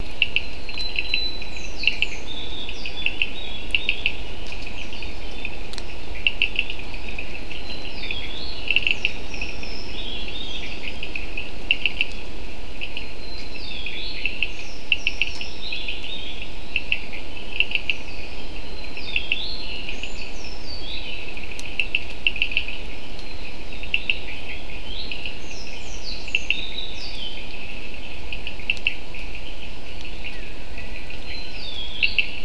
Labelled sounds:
White-bellied Blue Robin (Sholicola albiventris)
- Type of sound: song
- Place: Kodaikanal, Dindigul, Tamil Nadu, India
- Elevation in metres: 2100
- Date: 2018-07-16 06:00